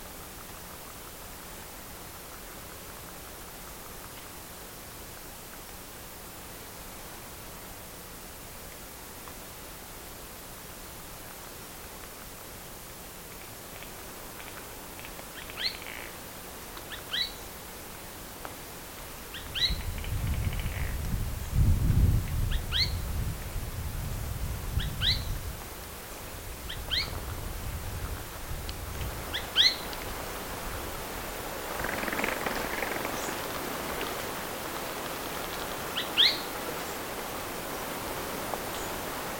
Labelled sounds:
Red-crested Cotinga (Ampelion rubrocristatus)
- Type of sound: song